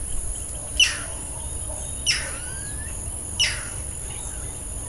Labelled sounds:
Striated Heron (Butorides striata)
- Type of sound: alarm call, flight call
- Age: adult
- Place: Reserva do Setor Sítio de Recreio Caraíbas-Goiânia, Goiás, Brazil
- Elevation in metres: 750
- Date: 2024-02-16 16:58
- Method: in the hand